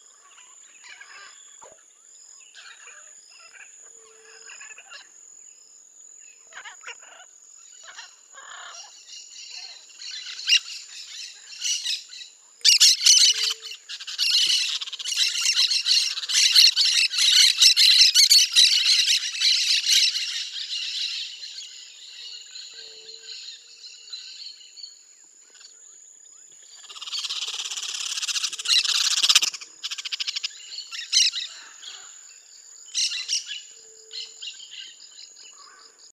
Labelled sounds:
Yellow-chevroned Parakeet (Brotogeris chiriri)
- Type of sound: call